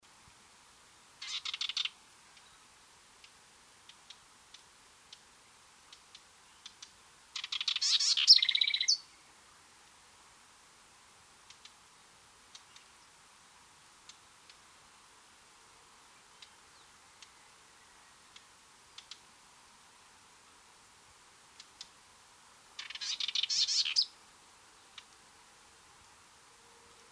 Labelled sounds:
House Wren (Troglodytes aedon)
- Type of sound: song
- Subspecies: chilensis
- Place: Chile Mahuida, La Reina, Santiago, Chile
- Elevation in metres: 900
- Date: 2009-09-26 09:15